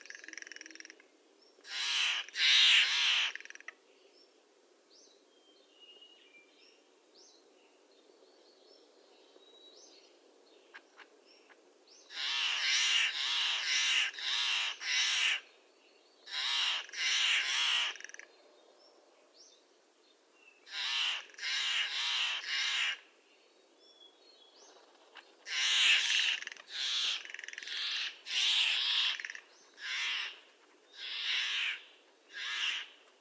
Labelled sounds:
Steller's Jay (Cyanocitta stelleri)
- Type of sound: call